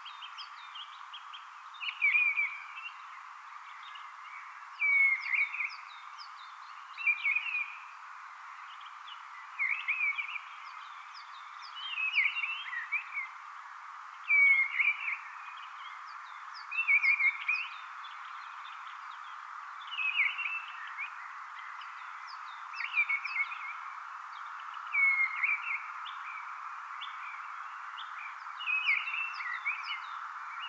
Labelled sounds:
Mistle Thrush (Turdus viscivorus)